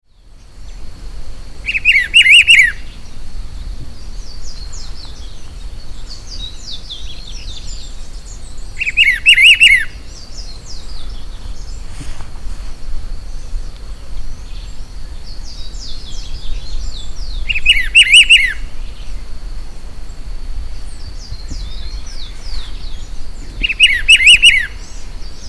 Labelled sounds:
Rufous-browed Peppershrike (Cyclarhis gujanensis)
- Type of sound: song
- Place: Santo Antonio do Pinhal-São Paulo State, Brazil
- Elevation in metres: 1
- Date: 2004-01-07